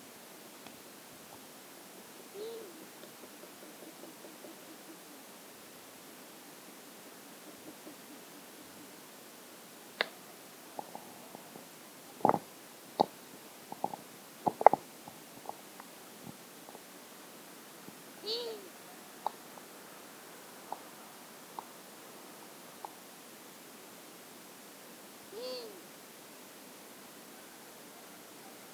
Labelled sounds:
Long-eared Owl (Asio otus)
- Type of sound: call